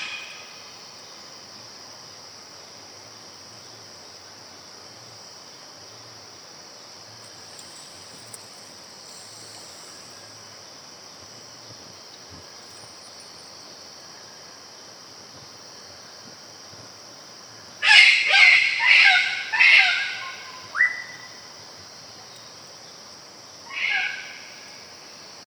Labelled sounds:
Sulphur-crested Cockatoo (Cacatua galerita)
- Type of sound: call